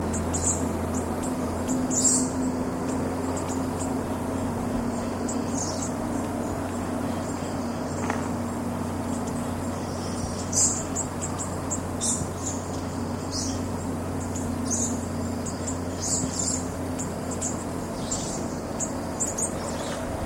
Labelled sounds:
Stella's Lorikeet (Charmosyna stellae)
- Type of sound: song
- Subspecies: goliathina
- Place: Darnell Ridge, Freeport, Papua, Indonesia
- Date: 2002-04-12 06:39